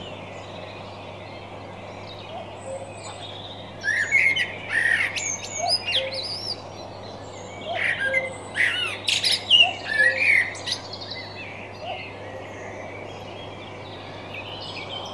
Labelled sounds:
Common Cuckoo (Cuculus canorus)
- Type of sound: song
- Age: adult
- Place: Stratford-on-Avon District (near Earlswood), Warwickshire, England, United Kingdom
- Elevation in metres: 140
- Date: 2022-05-22 04:06
- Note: No modifications made to this recoding of a Common Cuckoo singing which was recorded at 04:06am (lighting up time 05:01) from a suburban garden near two canal feeder reservoirs